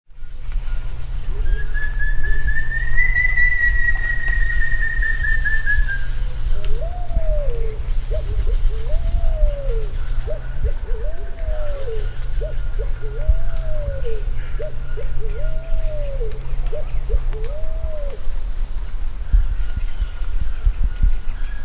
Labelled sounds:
Rufous-fronted Antthrush (Formicarius rufifrons)
- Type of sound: song
- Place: Blanquillo Area, Madre de Dios, Peru
- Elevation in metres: 260
- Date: 2010-08-09 07:45